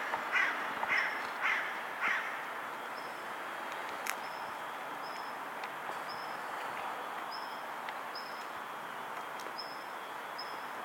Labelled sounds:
Black Redstart (Phoenicurus ochruros)
- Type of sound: call